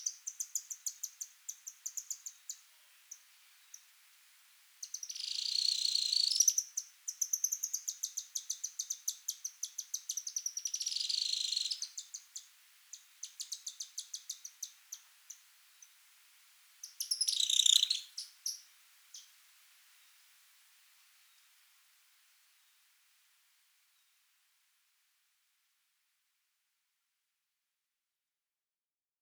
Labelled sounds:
Cream-winged Cinclodes (Cinclodes albiventris)
- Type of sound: song